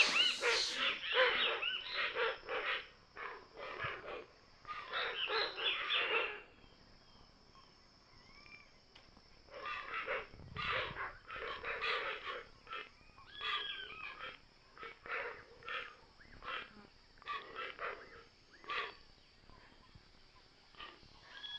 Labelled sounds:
Hoatzin (Opisthocomus hoazin)
- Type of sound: call